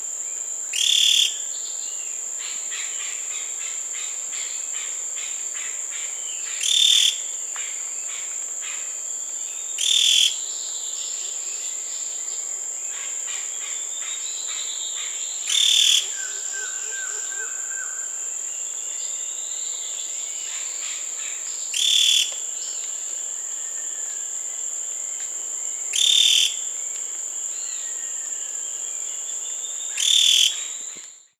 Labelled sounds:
Snethlage's Tody-Tyrant (Hemitriccus minor)
- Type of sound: song
- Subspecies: pallens
- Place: Reserva Natural Palmarí, Rio Javarí, AM, Brazil
- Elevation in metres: 80
- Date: 2020-10-04 10:30